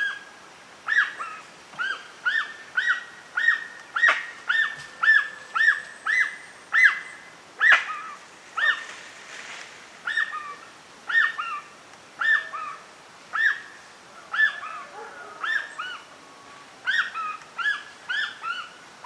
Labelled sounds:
Yungas Guan (Penelope bridgesi)